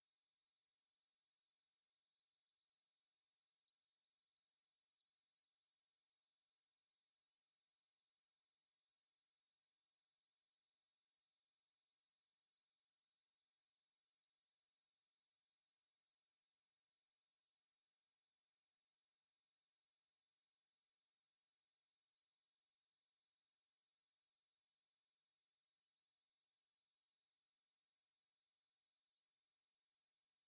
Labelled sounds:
Blue-and-black Tanager (Tangara vassorii)
- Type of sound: call